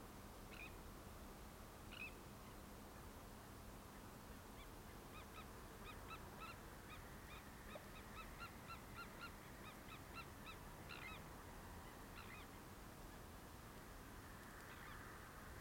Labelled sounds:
Sandwich Tern (Thalasseus sandvicensis)
- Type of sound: nocturnal flight call
- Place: Middelburg, Middelburg, Zeeland, Netherlands
- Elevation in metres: 0
- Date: 2020-05-07 22:38